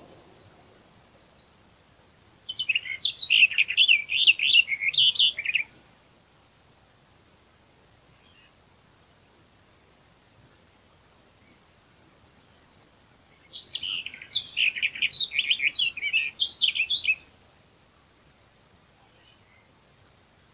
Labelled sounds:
Barred Warbler (Curruca nisoria)
- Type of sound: song